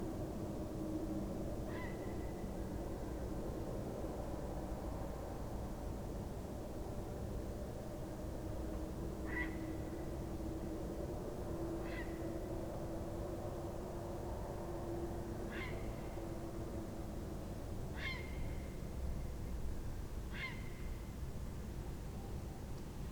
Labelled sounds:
Grey Heron (Ardea cinerea)
- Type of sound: flight call, nocturnal flight call
- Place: Great Britain, Dorking, Surrey, England, United Kingdom
- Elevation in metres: 50
- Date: 2020-03-02 00:27